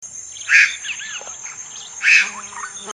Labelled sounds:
White-throated Magpie-Jay (Calocitta formosa)
- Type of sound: call
- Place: La Ensenada, Costa Rica
- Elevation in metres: 10
- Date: 2006-07-02 09:30